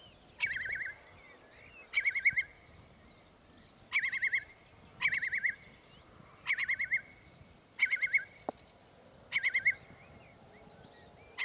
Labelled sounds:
Eurasian Curlew (Numenius arquata)
- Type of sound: flight call